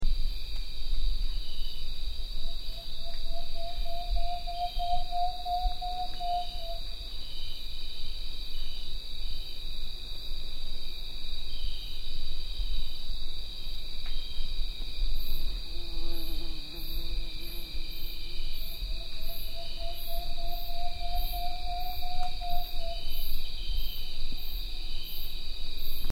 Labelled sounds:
Plain-backed Antpitta (Grallaria haplonota)
- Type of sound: song
- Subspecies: chaplinae
- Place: Wildsumaco, 5km NW Guagua Sumaco, Napo, Ecuador
- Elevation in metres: 1400
- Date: 2008-09-14 18:30